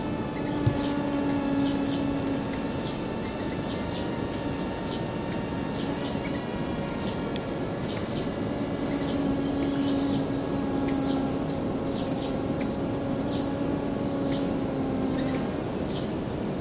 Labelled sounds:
Common Bush Tanager (Chlorospingus flavopectus)